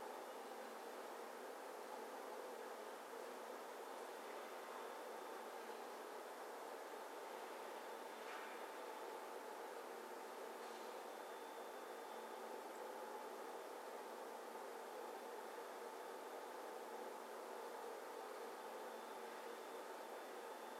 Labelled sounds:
Hooded Crow (Corvus cornix)